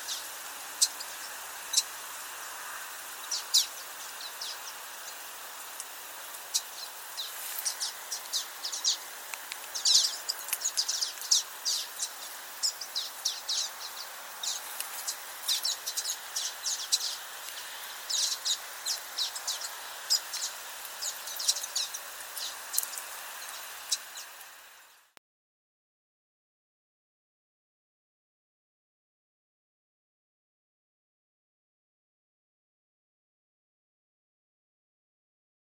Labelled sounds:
Common Waxbill (Estrilda astrild)
- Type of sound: call